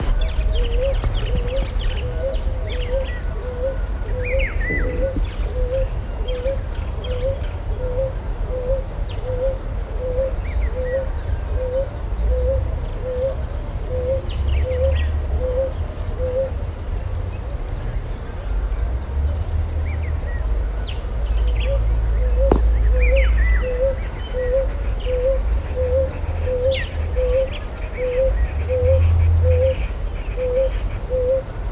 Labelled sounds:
Ruddy Ground Dove (Columbina talpacoti)
- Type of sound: song
- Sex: male
- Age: adult
- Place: Chavarrillo, Emiliano Zapata, Veracruz, Mexico
- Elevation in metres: 850
- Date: 2021-08-04 10:30
- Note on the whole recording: Bird singing from a tree